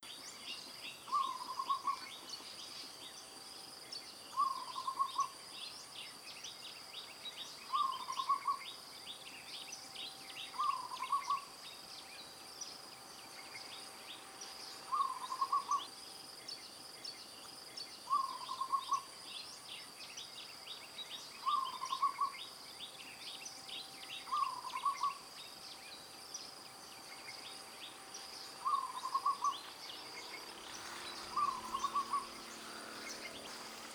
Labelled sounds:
Zebra Dove (Geopelia striata)
- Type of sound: call
- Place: Tambon Bang Kacha, Amphoe Mueang Chanthaburi, Chang Wat Chanthaburi, Thailand
- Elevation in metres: 0
- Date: 2019-08-19 10:30